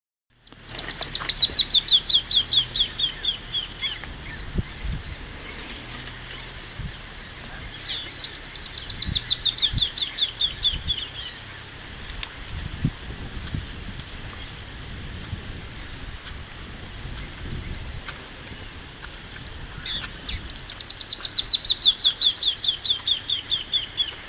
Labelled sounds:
Masked Yellowthroat (Geothlypis aequinoctialis)
- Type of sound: song
- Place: Paramaribo north, Suriname
- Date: 2006-03-05